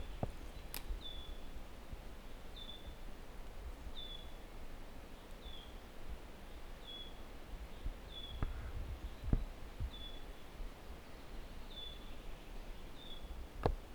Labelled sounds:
Wood Warbler (Phylloscopus sibilatrix)
- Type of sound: alarm call
- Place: Ronneby Municipality, Blekinge län, Sweden
- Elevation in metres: 20
- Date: 2021-05-29 11:30